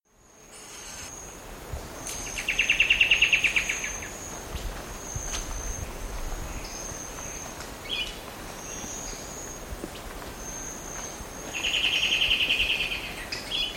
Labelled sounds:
Roraiman Antwren (Herpsilochmus roraimae)
- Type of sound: call
- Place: La Escalera, Bolívar, Venezuela
- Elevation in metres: 1400
- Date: 2015-02-12 00:00